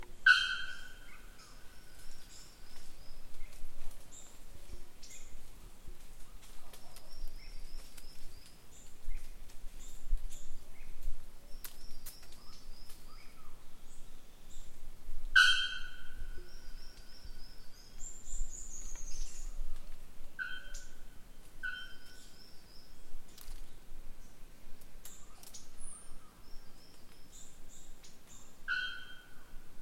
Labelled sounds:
Bare-throated Bellbird (Procnias nudicollis)
- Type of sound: song
- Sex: male
- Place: Vale da Revolta, Teresópolis, Rio de Janeiro, Brazil
- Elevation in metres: 1000
- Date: 2015-08-08 09:30